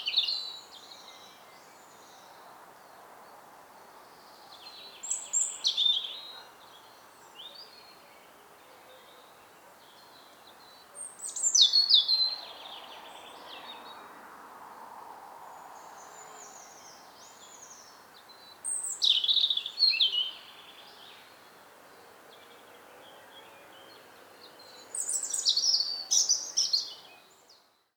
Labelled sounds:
European Robin (Erithacus rubecula)
- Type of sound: song